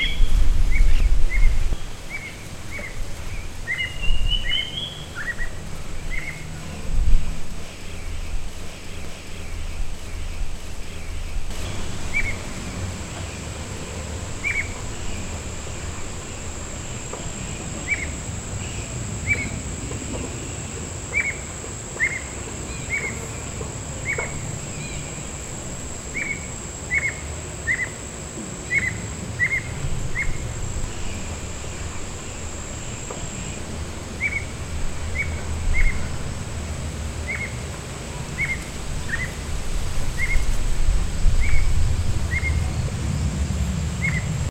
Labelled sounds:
Lesser Necklaced Laughingthrush (Garrulax monileger)
- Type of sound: call